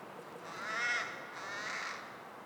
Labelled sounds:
Carrion Crow (Corvus corone)
- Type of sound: call
- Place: Paris, Arrondissement de Paris, Île-de-France, France
- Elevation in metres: 50
- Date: 2019-12-16 13:30